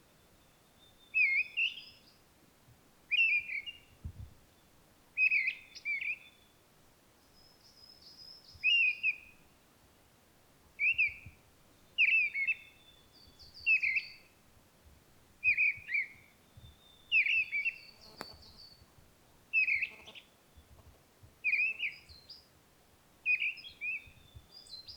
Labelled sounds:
Mistle Thrush (Turdus viscivorus)
- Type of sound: song